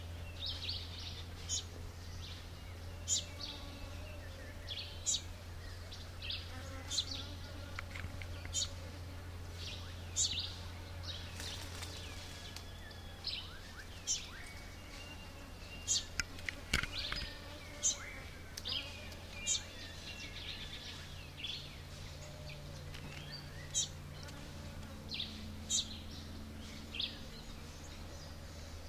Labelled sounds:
Magnolia Warbler (Setophaga magnolia)
- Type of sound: call